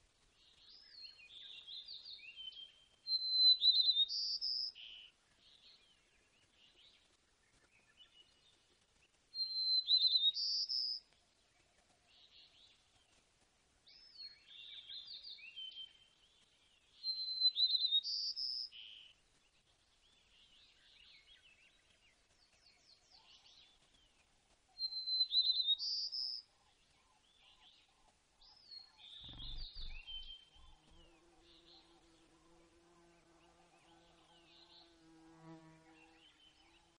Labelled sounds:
White-crowned Sparrow (Zonotrichia leucophrys)
- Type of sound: song